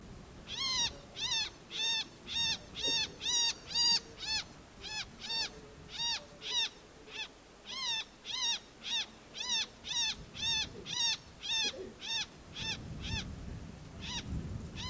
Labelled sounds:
Isabelline Shrike (Lanius isabellinus)
- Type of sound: call
- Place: Bulgan, Ömnögovi, Mongolia
- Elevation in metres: 1400
- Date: 2017-05-21 18:00